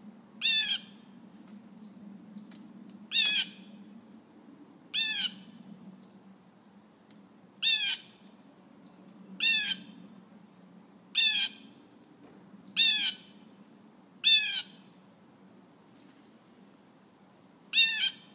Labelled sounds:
Blue Jay (Cyanocitta cristata)
- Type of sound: call